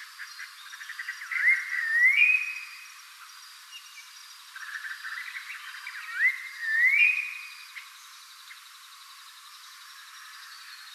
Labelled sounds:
Tanzanian Illadopsis (Illadopsis distans)
- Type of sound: song